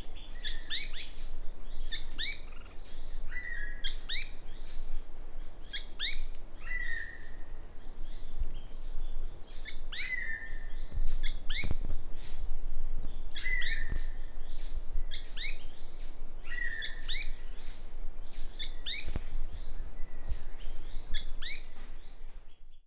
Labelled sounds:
Azara's Spinetail (Synallaxis azarae)
- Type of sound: call